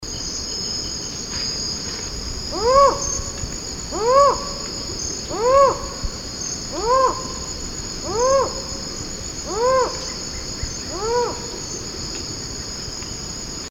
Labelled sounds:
Black-and-white Owl (Strix nigrolineata)
- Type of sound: series of hoots
- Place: Manabí: Río Ayampe, Ecuador
- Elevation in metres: 50
- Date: 1991-12-31 5:58